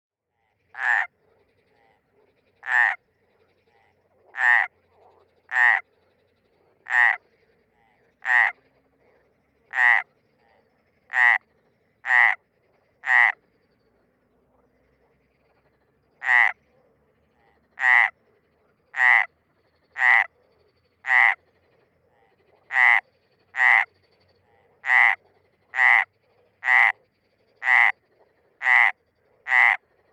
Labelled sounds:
Mediterranean Tree Frog (Hyla meridionalis)
- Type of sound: advertisement call
- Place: Saint-Marcel-Campes, Tarn, Occitanie, France
- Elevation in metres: 170
- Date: 2024-03-22 20:15